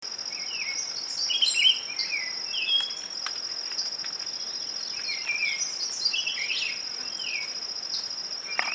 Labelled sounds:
Buff-throated Saltator (Saltator maximus)
- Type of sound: song
- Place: Porto Estrela, Mato Grosso, Brazil
- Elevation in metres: 300
- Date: 2017-03-08 05:00